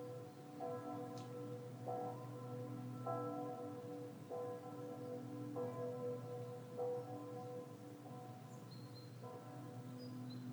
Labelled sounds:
Great Tit (Parus major)